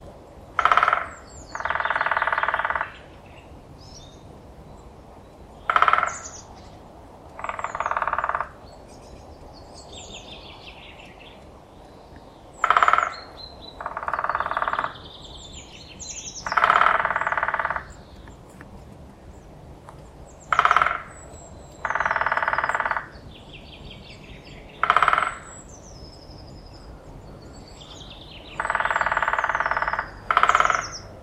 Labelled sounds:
Lesser Spotted Woodpecker (Dryobates minor)
- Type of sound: drumming
- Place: Verdalsora, Verdal, Nord-Trøndelag, Norway
- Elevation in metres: 0
- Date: 2015-03-15 07:00
- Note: Lesser and Greater spotted woodpecker drumming together for perfect comparison. The Lesser is the long lasting drumming - the Greater the short drumming